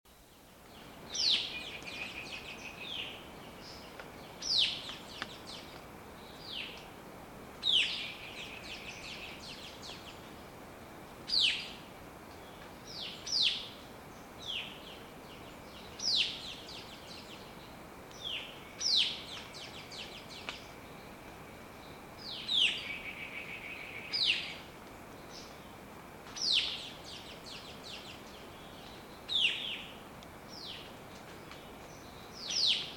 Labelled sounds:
White-capped Tanager (Sericossypha albocristata)
- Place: Vereda Carrizal, Sisavita, Colombia
- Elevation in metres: 2400
- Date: 2002-03-20